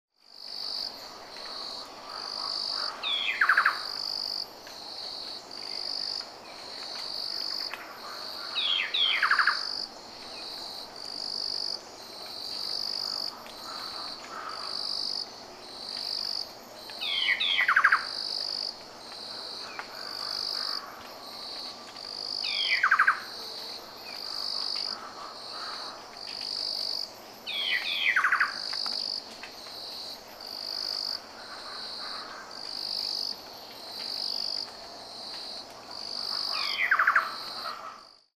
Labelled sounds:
Moustached Wren (Pheugopedius genibarbis)
- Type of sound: song
- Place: Rio Branco, Acre, Brazil
- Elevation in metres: 200
- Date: 2013-07-12 07:30